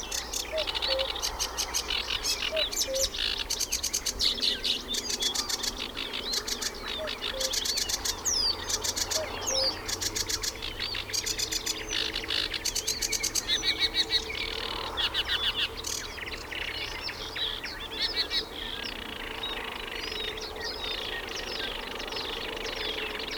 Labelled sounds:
Sedge Warbler (Acrocephalus schoenobaenus)
- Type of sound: song